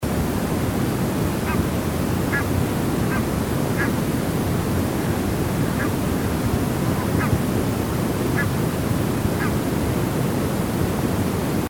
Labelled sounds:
Barnacle Goose (Branta leucopsis)
- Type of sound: call
- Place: Gulstav Mose, Denmark
- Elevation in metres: 3
- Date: 1989-10-04
- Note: Tape ref. A_125-135